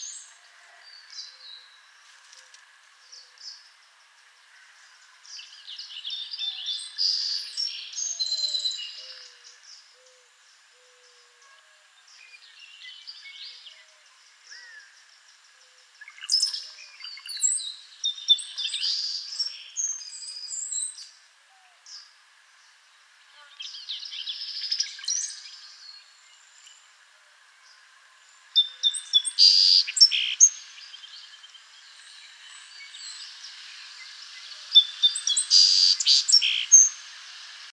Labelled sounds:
Song Sparrow (Melospiza melodia)
- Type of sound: song